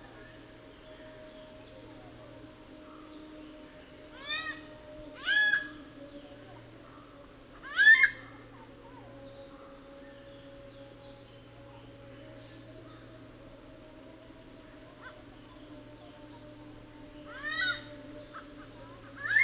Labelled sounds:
Malabar Grey Hornbill (Ocyceros griseus)
- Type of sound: call